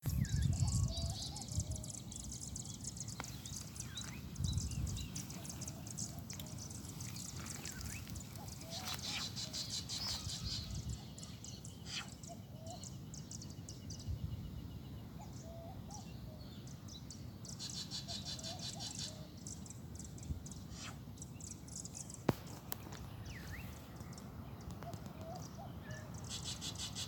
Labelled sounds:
Red-backed Fairywren (Malurus melanocephalus)
- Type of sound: call
- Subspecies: cruentatus
- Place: Tiwi, City of Darwin, Northern Territory, Australia
- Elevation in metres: 10
- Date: 2021-10-07 07:27
- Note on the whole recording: constant clicking notes